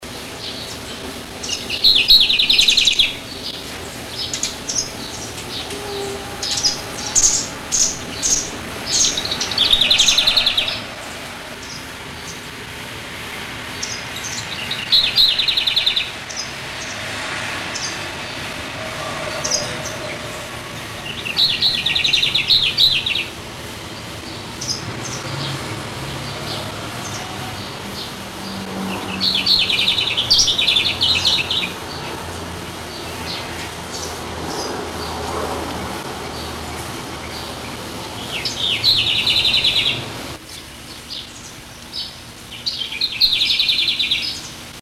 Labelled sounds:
Lesser Whitethroat (Curruca curruca)
- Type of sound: song
- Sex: male
- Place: Irkutsk, Gorod Irkutsk, Irkutskaya oblast', Russian Federation
- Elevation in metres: 440
- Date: 1991-06-18 10:00